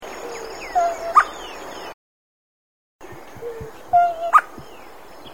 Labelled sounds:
Solitary Cacique (Cacicus solitarius)
- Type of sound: call, song
- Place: Ibasiriri, Izozog, Santa Cruz, Bolivia
- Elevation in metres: 400
- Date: 1995-02-20 6:30
- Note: Consists of two parts, which were recorded about a minute apart from the same bird. Between the village and the river. Green (in March, the rainy season), but with sandy soil